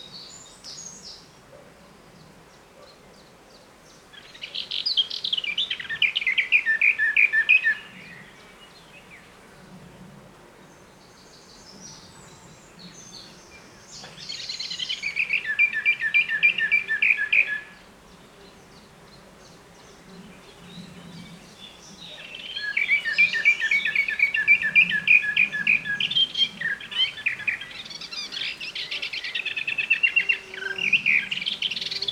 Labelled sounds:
Garden Warbler (Sylvia borin)